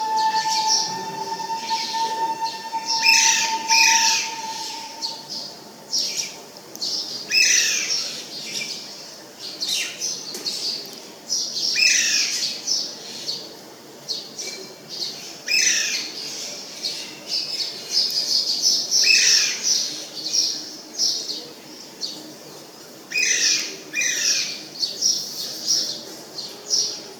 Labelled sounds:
Alexandrine Parakeet (Psittacula eupatria)
- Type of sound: call
- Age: adult
- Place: Delhi, India
- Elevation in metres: 220
- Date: 2021-07-20 07:00
- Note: Pair on tree